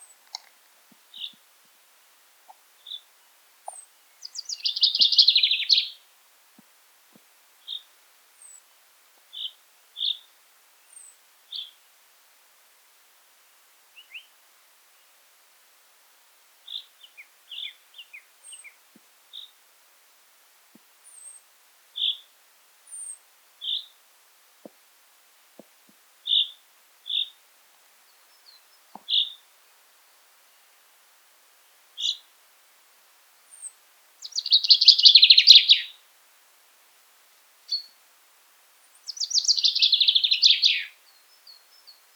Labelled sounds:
Common Chaffinch (Fringilla coelebs)
- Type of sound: call, song
- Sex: male
- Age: adult
- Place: Gmina Łabowa (near Kotów), nowosądecki, Małopolskie, Poland
- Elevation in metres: 700
- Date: 2021-04-02 10:00